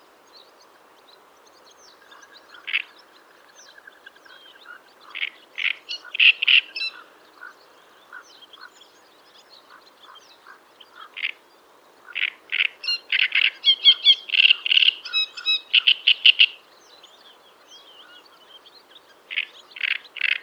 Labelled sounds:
Great Reed Warbler (Acrocephalus arundinaceus)
- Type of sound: song